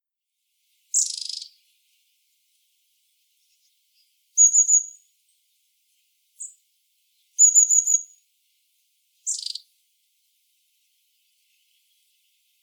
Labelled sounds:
Long-tailed Tit (Aegithalos caudatus)
- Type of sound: call
- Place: Essen-Heisingen, Ruhrgebiet, Nordrhein-Westfalen, Germany
- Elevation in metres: 90
- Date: 2016-02-27 11:28